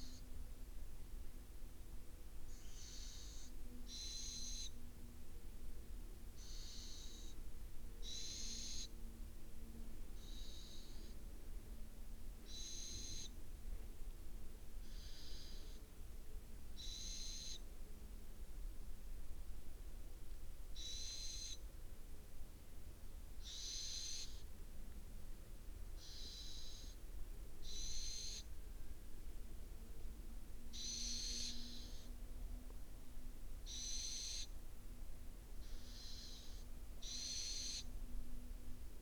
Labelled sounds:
Little Owl (Athene noctua)
- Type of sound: call